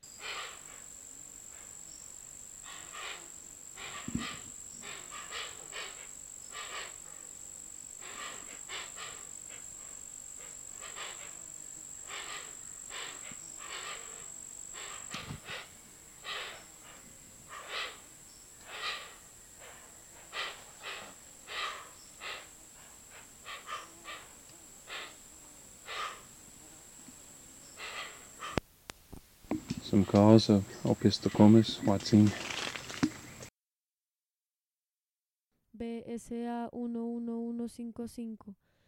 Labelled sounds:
Hoatzin (Opisthocomus hoazin)